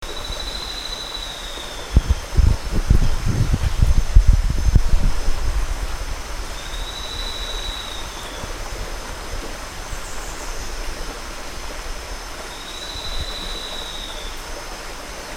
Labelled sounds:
Spot-winged Antbird (Myrmelastes leucostigma)
- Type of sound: song
- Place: Reserva Biologica Colonso-Chalupas, Ecuador
- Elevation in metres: 800
- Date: 2016-05-17 07:00